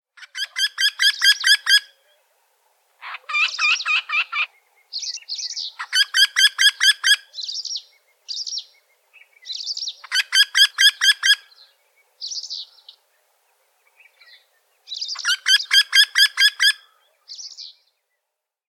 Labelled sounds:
Red-throated Wryneck (Jynx ruficollis)
- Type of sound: call
- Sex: female, male
- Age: adult
- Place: JB Marks Local Municipality (near Buffelsvallei), Southern DC, North West, South Africa
- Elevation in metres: 1400
- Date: 2021-07-10 08:00
- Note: Calling while foraging in thorn trees